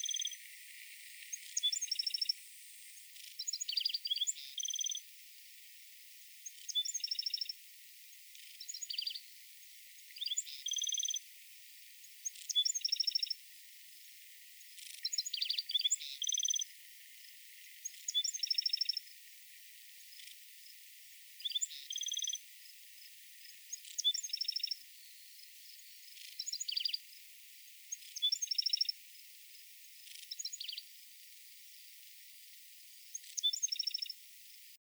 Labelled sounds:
Black-throated Sparrow (Amphispiza bilineata)
- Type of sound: song